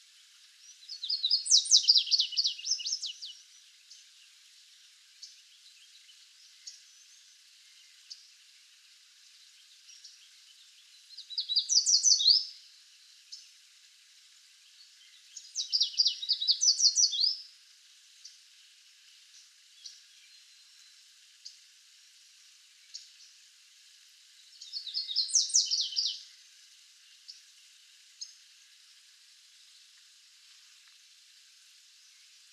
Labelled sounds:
American Yellow Warbler (Setophaga aestiva)
- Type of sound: song